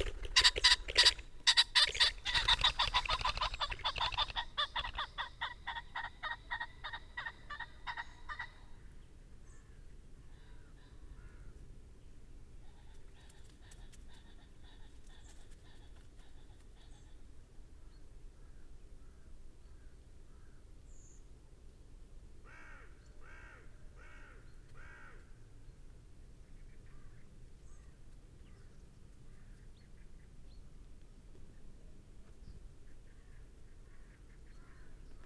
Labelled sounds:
Common Pheasant (Phasianus colchicus)